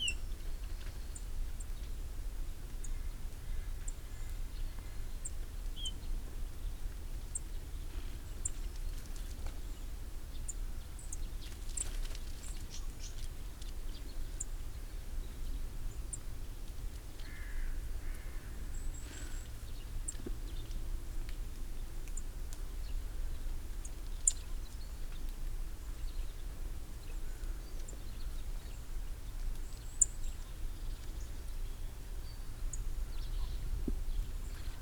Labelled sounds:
Eurasian Bullfinch (Pyrrhula pyrrhula)
- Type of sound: call